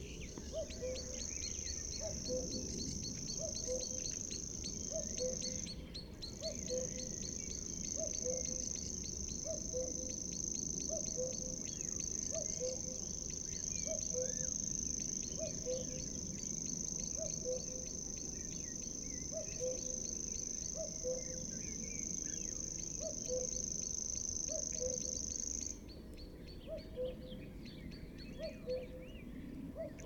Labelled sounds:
Common Grasshopper Warbler (Locustella naevia)
- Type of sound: song
- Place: Bernissart, Hainaut, Wallonie, Belgium
- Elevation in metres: 20
- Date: 2017-04-23 20:00